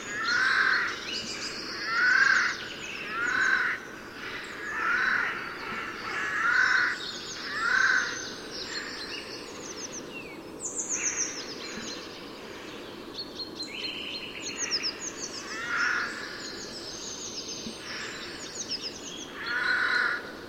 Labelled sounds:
Eurasian Jay (Garrulus glandarius)
- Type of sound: call